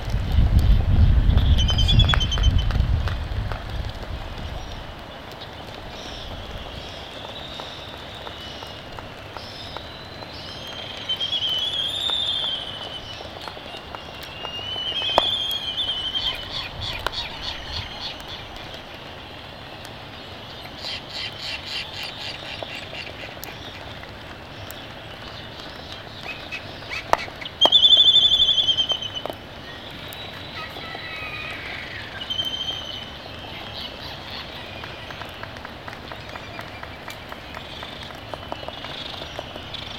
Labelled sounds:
Laysan Albatross (Phoebastria immutabilis)